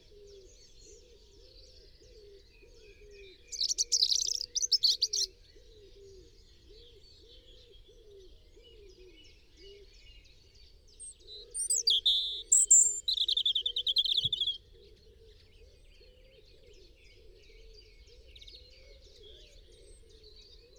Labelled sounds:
European Robin (Erithacus rubecula)
- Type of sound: song